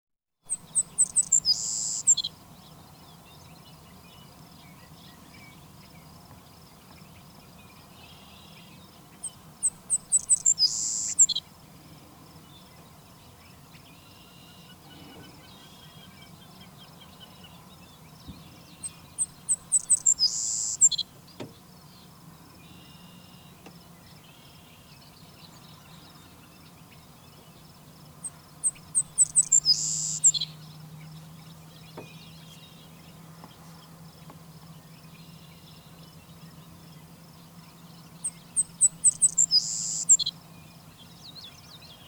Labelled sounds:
Savannah Sparrow (Passerculus sandwichensis)
- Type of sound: song
- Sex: male
- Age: adult
- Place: Okanagan-Similkameen A (near Osoyoos), Okanagan-Similkameen, British Columbia, Canada
- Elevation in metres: 280
- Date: 1996-06-14 07:30
- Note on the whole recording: Sennheiser stereo mics, with Marantz tape deck